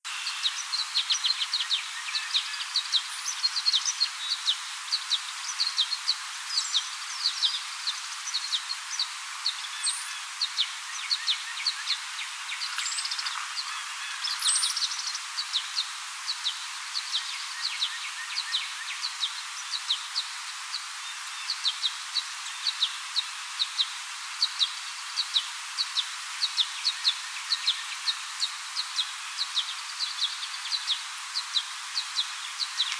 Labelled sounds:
Red Crossbill (Loxia curvirostra)
- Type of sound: call
- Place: Woodstock, Windsor County, Vermont, United States
- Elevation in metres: 320
- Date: 2015-04-16 08:30